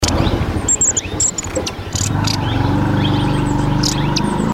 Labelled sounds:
Black-throated Bushtit (Aegithalos concinnus)
- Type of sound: call
- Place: pangot uttrakhand, India
- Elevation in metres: 2000
- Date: 2012-05-22
- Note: with chick